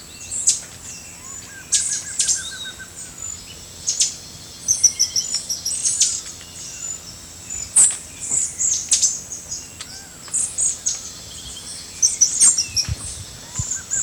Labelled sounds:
Checker-throated Stipplethroat (Epinecrophylla fulviventris)
- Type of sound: call, song
- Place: Esmeraldas: 23 road km NNW Alto Tambo, 2 km N main road, Ecuador
- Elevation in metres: 250
- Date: 2002-02-15 10:00